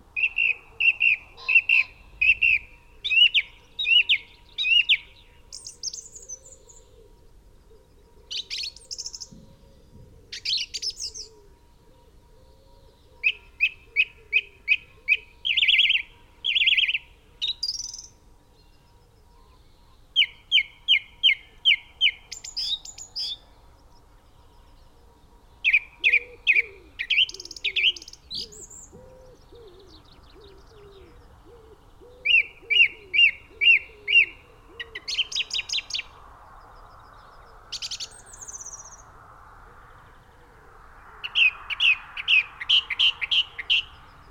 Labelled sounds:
Song Thrush (Turdus philomelos)
- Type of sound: song